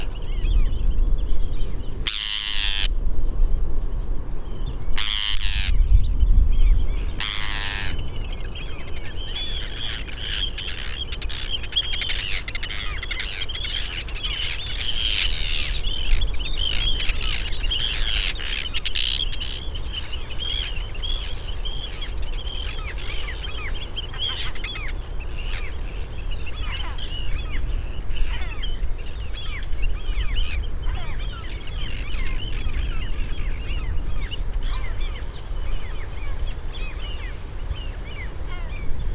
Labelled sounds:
Arctic Tern (Sterna paradisaea)
- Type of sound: flight call
- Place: Tory Island, County Donegal, County Donegal, Ireland
- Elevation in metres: 10
- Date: 2021-06-05 13:00